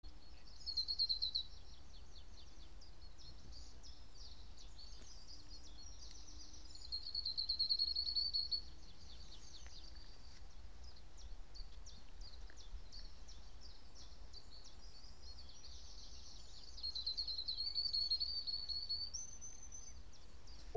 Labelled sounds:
Tree Pipit (Anthus trivialis)
- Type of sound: song
- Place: Braunschweig, Niedersachsen, Germany
- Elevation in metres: 70
- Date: 2016-05-02 09:42
- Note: Aberrant song